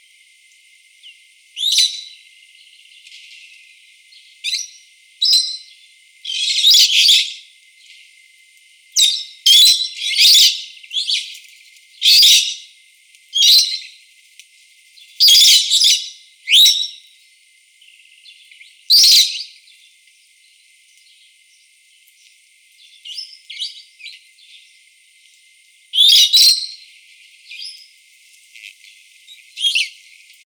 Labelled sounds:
Brown-headed Parrot (Poicephalus cryptoxanthus)
- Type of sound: call